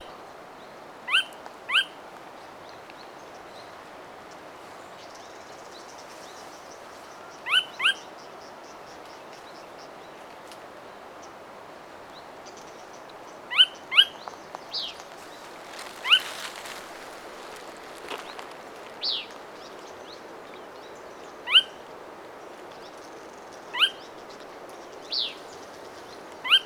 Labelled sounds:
Blackish Tapaculo (Scytalopus latrans)
- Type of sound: call
- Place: Reserva San Rafael, Vereda La Aguadita, Fusafasugá, Cundinamarca, Colombia
- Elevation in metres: 2000
- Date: 2015-05-09 13:28
- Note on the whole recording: Two birds singing in low entangled ferns in secondary forest border. Distance: 5 m to mic. ID accurancy: 95%. Habitat: Secondary montane forest. Code: 150509_2397. TASCAM DR 100 MKII with internal mic